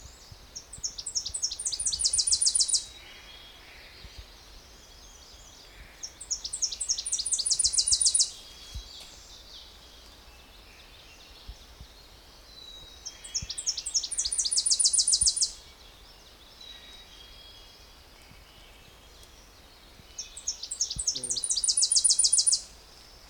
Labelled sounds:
Tennessee Warbler (Leiothlypis peregrina)
- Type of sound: song
- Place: United States North Fork Slough (North Fork Flathead River), United States
- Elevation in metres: 1000
- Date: 2013-06-01 04:30